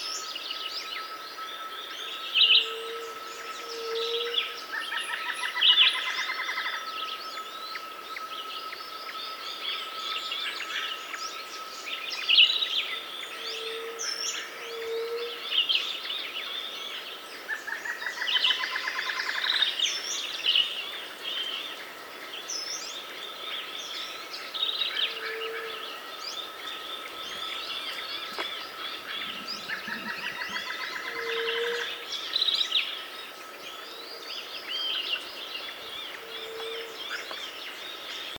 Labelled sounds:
Chivi Vireo (Vireo chivi)
- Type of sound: song